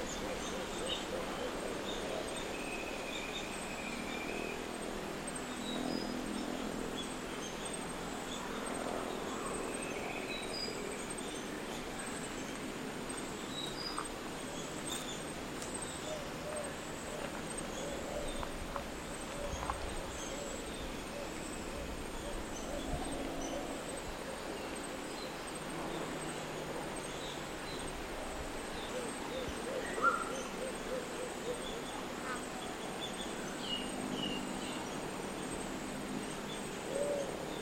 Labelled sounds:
Wallace's Fruit Dove (Ptilinopus wallacii)
- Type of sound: song